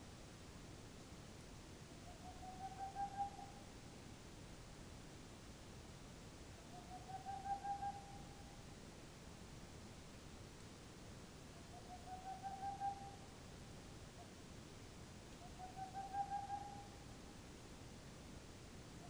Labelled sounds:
Boreal Owl (Aegolius funereus)
- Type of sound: song